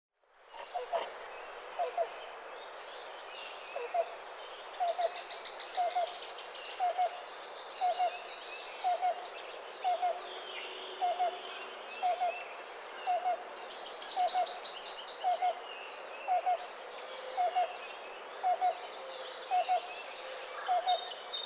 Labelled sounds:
Black-billed Cuckoo (Coccyzus erythropthalmus)
- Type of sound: song
- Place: Lower Moreland (near Bryn Athyn), Montgomery County, Pennsylvania, United States
- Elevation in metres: 50
- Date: 2015-05-09 06:30